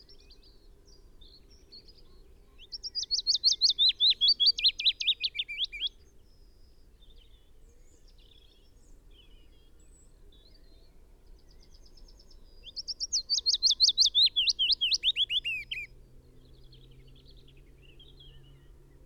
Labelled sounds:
Willow Warbler (Phylloscopus trochilus)
- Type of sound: song
- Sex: male
- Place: Ryedale District (near West Lutton), North Yorkshire, England, United Kingdom
- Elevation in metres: 100
- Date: 2015-05-16 06:38